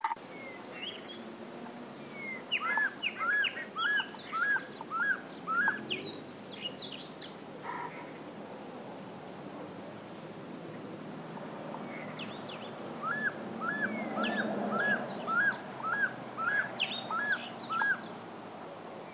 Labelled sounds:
Common Scimitarbill (Rhinopomastus cyanomelas)
- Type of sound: call
- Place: Klerksdorp, Southern DC, North West, South Africa
- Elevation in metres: 1300
- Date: 2018-09-14 16:00
- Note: In acacia thornveld in middle of Klerksdorp